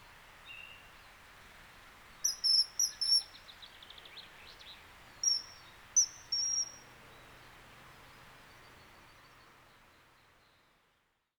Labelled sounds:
Common Kingfisher (Alcedo atthis)